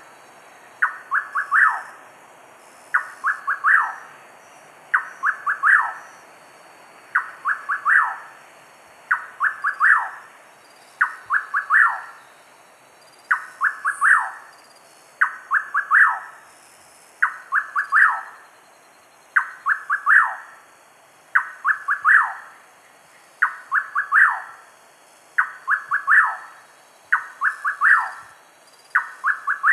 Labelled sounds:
Rufous Nightjar (Antrostomus rufus)
- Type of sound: song